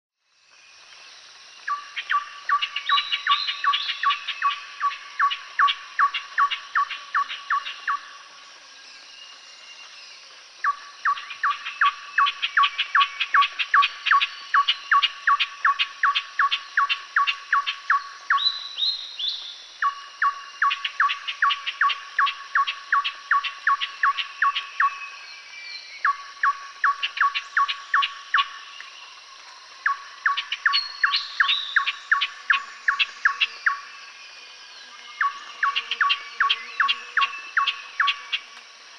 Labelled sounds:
Bold-striped Tit-Babbler (Mixornis bornensis)
- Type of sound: song
- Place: Deremakot forest reserve, Sabah, Borneo, Malaysia
- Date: 2017-02-09 07:00
- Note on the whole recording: Duet song